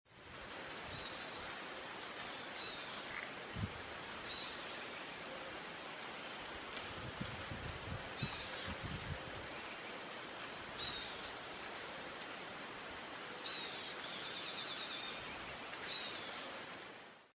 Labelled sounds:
White-browed Gnatcatcher (Polioptila bilineata)
- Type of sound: call
- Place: Hacienda La Clementina, Los Ríos, Ecuador
- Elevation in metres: 20
- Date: 2011-07-09 08:30